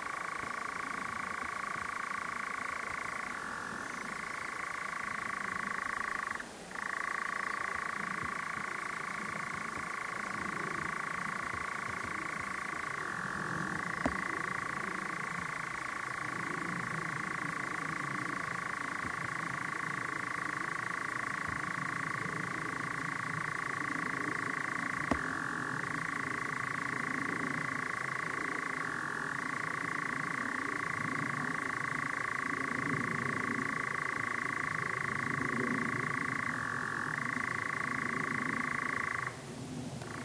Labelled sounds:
European Nightjar (Caprimulgus europaeus)
- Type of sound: song